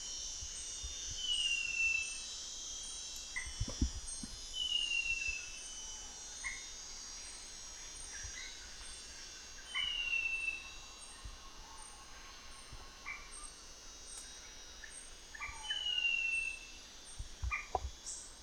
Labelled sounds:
Collared Gnatwren (Microbates collaris)
- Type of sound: song
- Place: Caracaraí, Roraima, Brazil
- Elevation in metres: 100
- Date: 2016-01-21 08:00